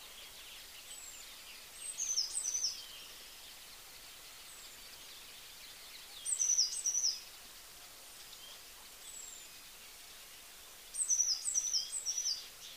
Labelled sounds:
Common Linnet (Linaria cannabina)